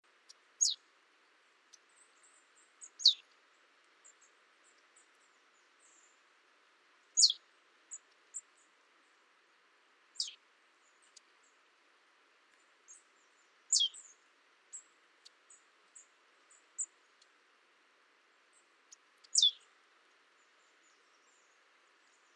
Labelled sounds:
Marsh Tit (Poecile palustris)
- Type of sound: alarm call
- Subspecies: palustris
- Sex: female
- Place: Gmina Pieniężno (near Żugienie), braniewski, warmińsko-mazurskie, Poland
- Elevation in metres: 80
- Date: 2016-02-13 12:00